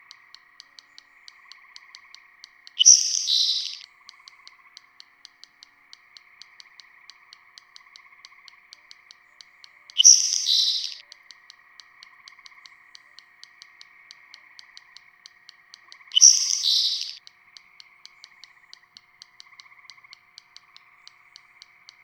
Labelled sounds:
Nelson's Sparrow (Ammospiza nelsoni)
- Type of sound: song